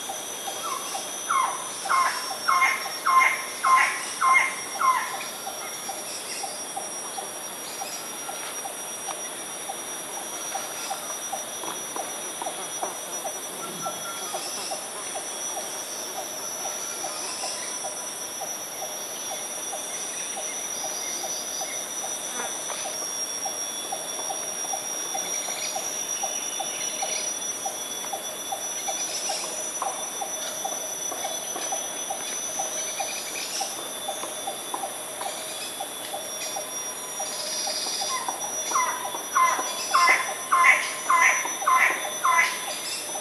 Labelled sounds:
Red-naped Trogon (Harpactes kasumba)